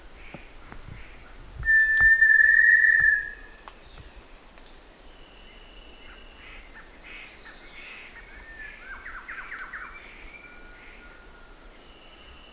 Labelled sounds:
Little Tinamou (Crypturellus soui)
- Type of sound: song
- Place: Canaã dos Carajás, State of Pará, Brazil
- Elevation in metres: 550
- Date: 2023-04-04 06:30